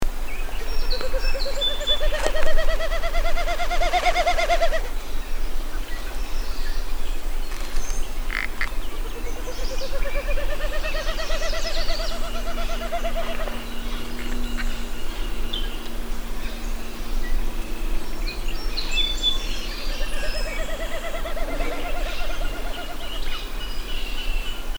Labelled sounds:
Wilson's Snipe (Gallinago delicata)
- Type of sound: km south of Fishing Lake, SK winnowing
- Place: Canada
- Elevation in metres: 3
- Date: 2013-07-01 20:22